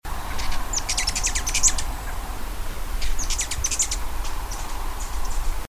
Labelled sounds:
Rufous Hummingbird (Selasphorus rufus)
- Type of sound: call
- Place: 10 km south of Mesachie Lake, Vancouver Island, BC, Canada
- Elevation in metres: 10
- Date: 2012-08-02 05:54